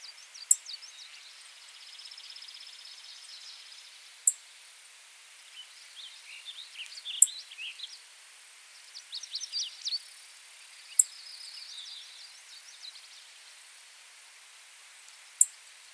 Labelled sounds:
Chipping Sparrow (Spizella passerina)